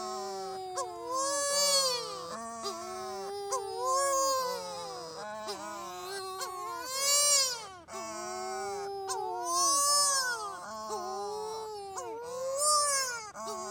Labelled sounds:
Wedge-tailed Shearwater (Ardenna pacifica)
- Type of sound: call